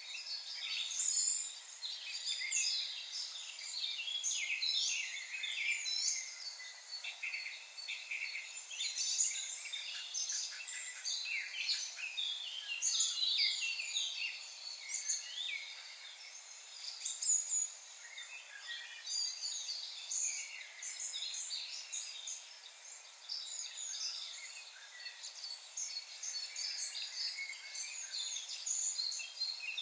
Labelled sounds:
Common Blackbird (Turdus merula)
- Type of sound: song